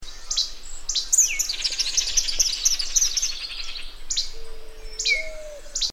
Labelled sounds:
Baltimore Oriole (Icterus galbula)
- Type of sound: call
- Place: 3 km south of Fishing Lake, SK, Canada
- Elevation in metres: 3
- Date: 2013-05-28 05:34